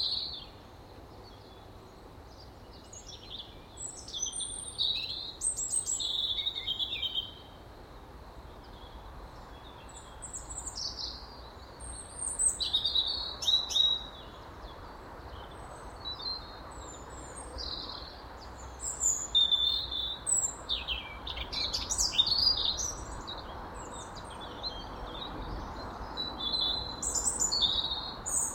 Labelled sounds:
European Robin (Erithacus rubecula)
- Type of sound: song